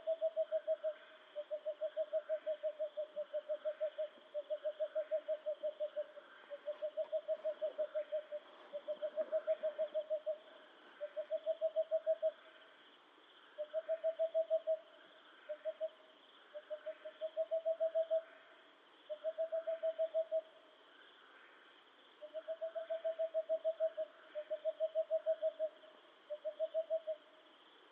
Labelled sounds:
Whiskered Screech Owl (Megascops trichopsis)
- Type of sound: song